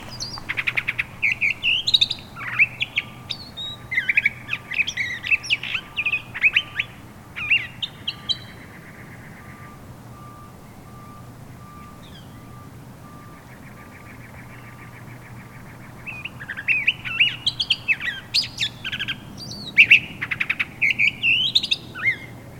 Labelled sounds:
Curve-billed Thrasher (Toxostoma curvirostre)
- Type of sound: song
- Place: Biosphere 2, Pinal County, Arizona, United States
- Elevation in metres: 1200
- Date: 2018-02-16 08:14